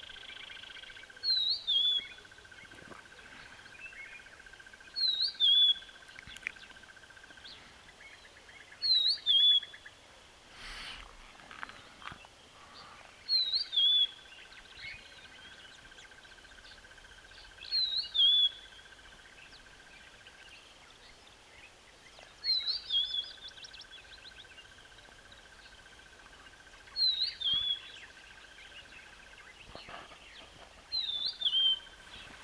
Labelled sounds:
Rufous-naped Lark (Mirafra africana)
- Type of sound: call